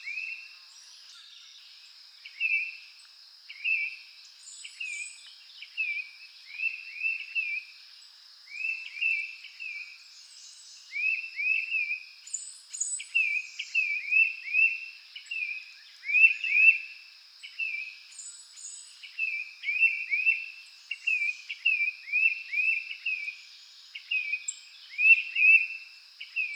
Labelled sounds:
Tufted Titmouse (Baeolophus bicolor)